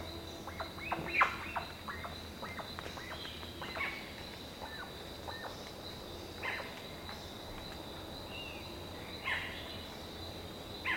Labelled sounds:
Cauca Guan (Penelope perspicax)